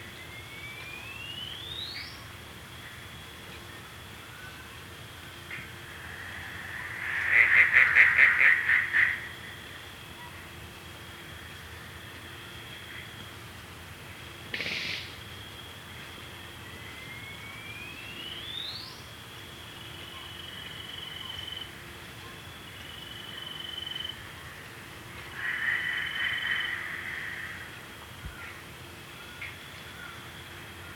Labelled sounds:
Sickle-winged Guan (Chamaepetes goudotii)
- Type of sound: call